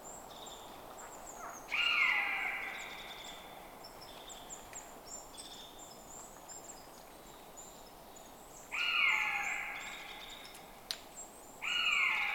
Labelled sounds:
Common Buzzard (Buteo buteo)